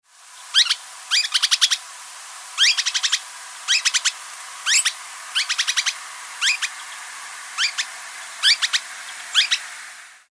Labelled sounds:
Crested Hornero (Furnarius cristatus)
- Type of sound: song
- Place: San Jose de Las Salinas, Tulumba, Cordoba, Argentina
- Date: 2007-03-06